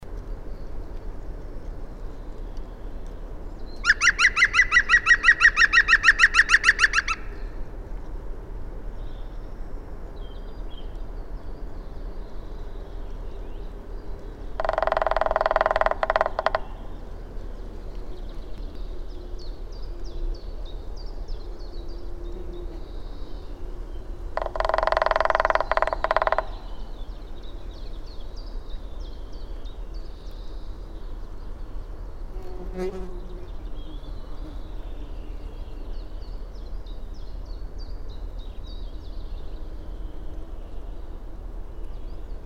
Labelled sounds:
European Green Woodpecker (Picus viridis)
- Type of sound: drumming
- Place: Lindet skov . Denmark, Denmark
- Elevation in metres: 10
- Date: 2011-04-19
- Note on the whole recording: male seen drumming